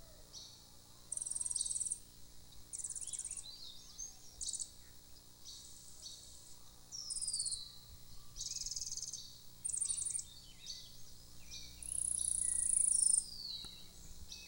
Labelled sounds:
Yellow-faced Grassquit (Tiaris olivaceus)
- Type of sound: song